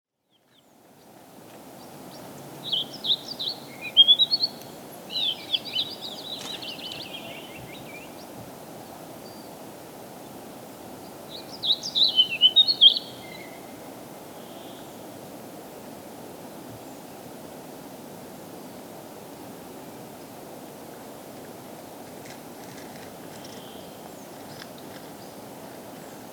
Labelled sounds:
European Pied Flycatcher (Ficedula hypoleuca)
- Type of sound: song
- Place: Älvdalen Municipality, Dalarna County, Sweden
- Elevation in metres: 700
- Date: 2022-05-29 20:30